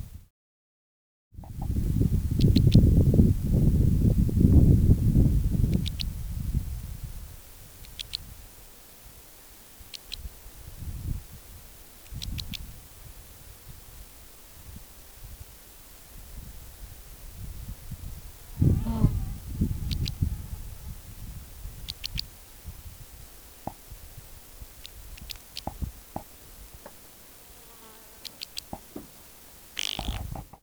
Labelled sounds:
Sphingonotus insularis